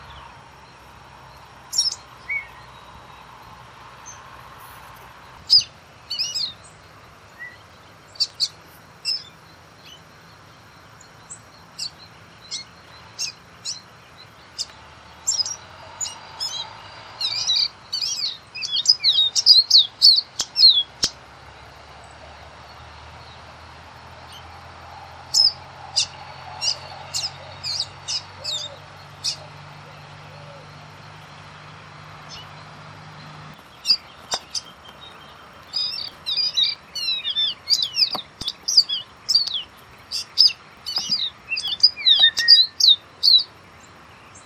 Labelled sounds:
Copper Seedeater (Sporophila bouvreuil)
- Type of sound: song
- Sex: male
- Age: adult
- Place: Setor Samambaia, mata seca, perto da UFG-Agronomia, Goiânia-Goiás, Brazil
- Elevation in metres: 750
- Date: 2019-11-20 16:46